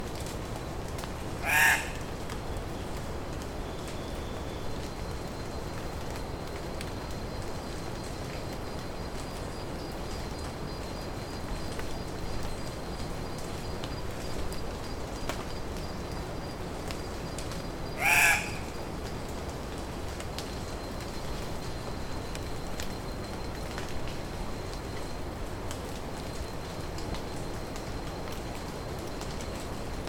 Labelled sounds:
Andean Cock-of-the-rock (Rupicola peruvianus)
- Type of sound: call
- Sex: female
- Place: Finca Palmonte, Cantón Baños, Tungurahua, Ecuador
- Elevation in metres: 1400
- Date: 2019-12-15 06:30